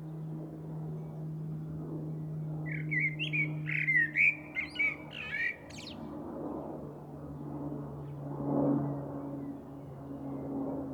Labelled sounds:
Common Blackbird (Turdus merula)
- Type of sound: song